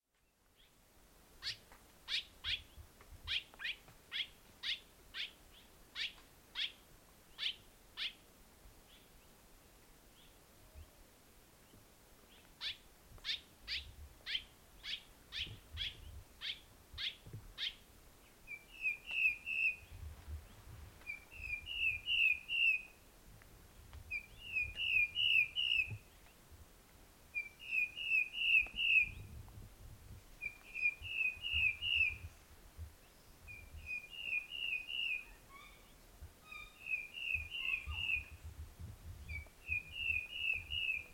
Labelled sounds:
Mountain Mouse-warbler (Origma robusta)
- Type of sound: call, song
- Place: Kumul Lodge trail, Papua New Guinea
- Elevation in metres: 2800
- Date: 2017-08-08 17:00
- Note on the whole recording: Calling and then singing as foraging in small group very close to trail near to lodge. This species very common and easy to see in this area